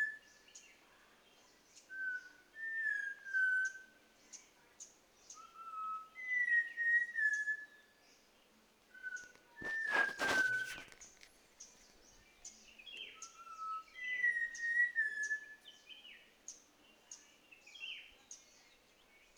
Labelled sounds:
Malabar Whistling Thrush (Myophonus horsfieldii)
- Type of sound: call